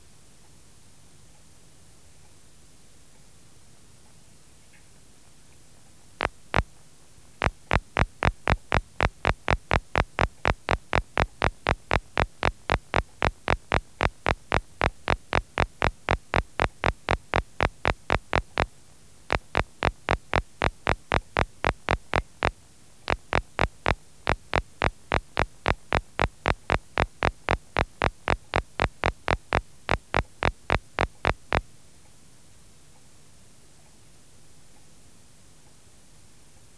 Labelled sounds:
Poecilimon izmirensis
- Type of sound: calling song
- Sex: male
- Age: adult
- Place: Manisa, Sipil Dagh Milli Parki (ca. 5 km südl. Manisa) (27° 26' E, 38° 33' N), elev. 1200 m, coll. K.-G. Heller, location: loc_HEL00003, Turkey
- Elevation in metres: 1200
- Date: 2000-06-20
- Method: studio recording
- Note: original filename: POIZ0004.wav